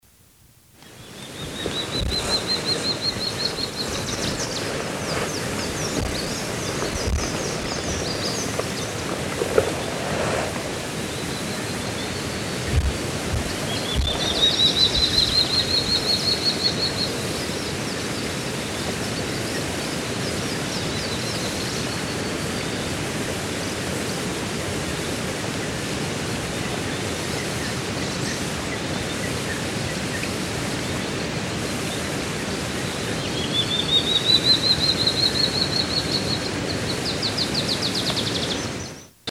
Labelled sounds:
Crescent-faced Antpitta (Grallaricula lineifrons)
- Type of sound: song
- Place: Morona-Santiago: Páramo de Matanga, Ecuador
- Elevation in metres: 3000
- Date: 1996-02-09 06:45